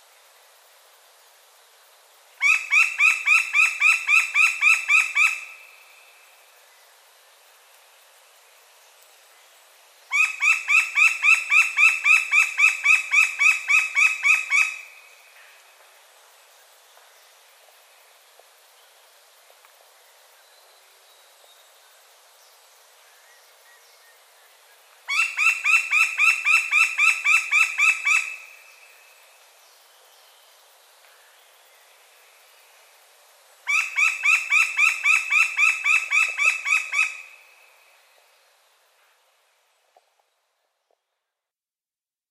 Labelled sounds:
Helmeted Woodpecker (Celeus galeatus)
- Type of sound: call